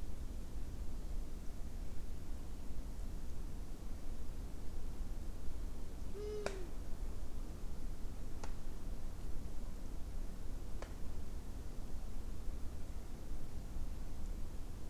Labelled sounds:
Long-eared Owl (Asio otus)